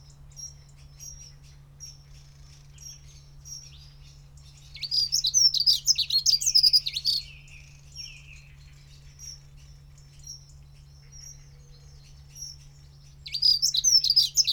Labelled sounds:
Dunnock (Prunella modularis)